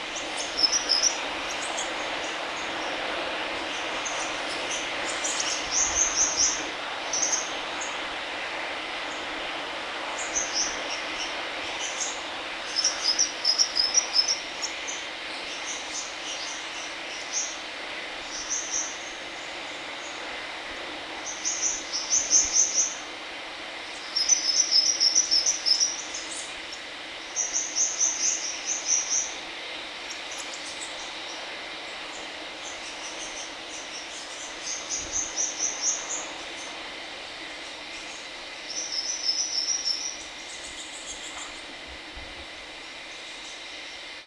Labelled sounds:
Large-billed Scrubwren (Sericornis magnirostra)
- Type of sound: call